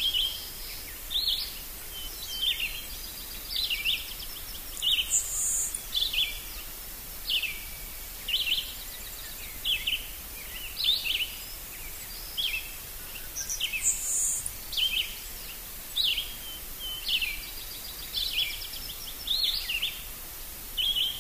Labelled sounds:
Red-eyed Vireo (Vireo olivaceus)
- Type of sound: song